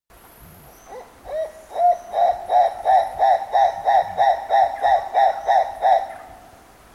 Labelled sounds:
Livingstone's Turaco (Tauraco livingstonii)
- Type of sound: song
- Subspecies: livingstonii
- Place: Mutare, Manicaland, Zimbabwe
- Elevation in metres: 1600
- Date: 2002-01-15 07:00